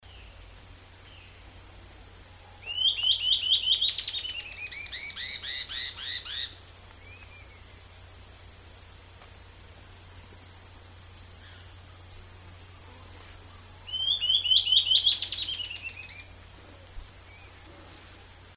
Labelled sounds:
White-cheeked Antbird (Gymnopithys leucaspis)
- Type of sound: song
- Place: Solano, Caquetá, Colombia
- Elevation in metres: 200
- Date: 2020-12-12 07:30
- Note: En bejuquero siguiendo hormigas